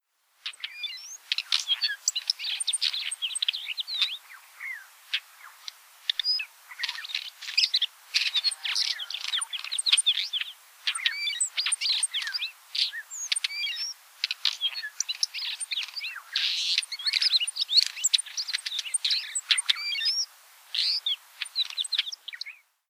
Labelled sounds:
Northern Wheatear (Oenanthe oenanthe)
- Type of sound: subsong
- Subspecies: oenanthe
- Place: Ili-Alatau national park, Almaty province, Kazakhstan
- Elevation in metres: 3200
- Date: 2014-05-18 10:00